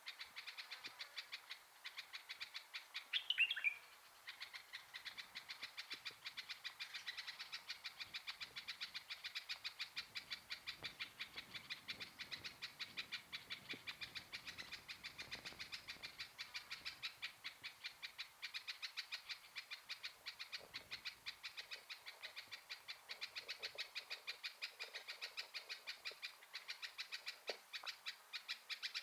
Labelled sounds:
White-spectacled Bulbul (Pycnonotus xanthopygos)
- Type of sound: alarm call